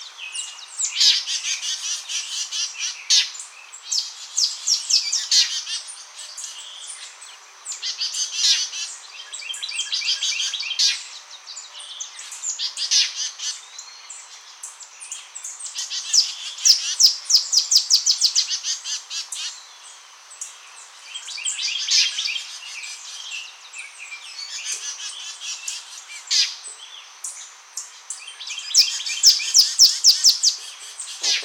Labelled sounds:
Black-crested Titmouse (Baeolophus atricristatus)